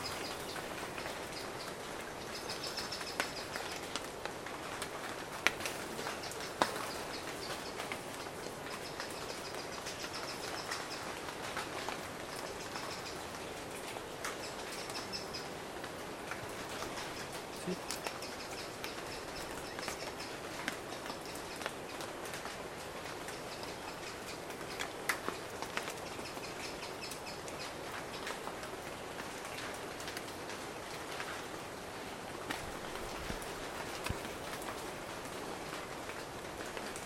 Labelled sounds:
Fatu Hiva Monarch (Pomarea whitneyi)
- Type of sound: begging call
- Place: Southern Group, Marquesas Islands, France
- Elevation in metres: 0
- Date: 2018-09-25 09:30